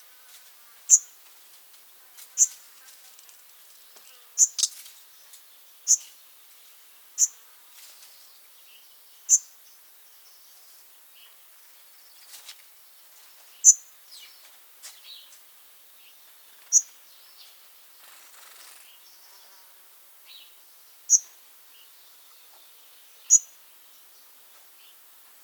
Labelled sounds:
Black Redstart (Phoenicurus ochruros)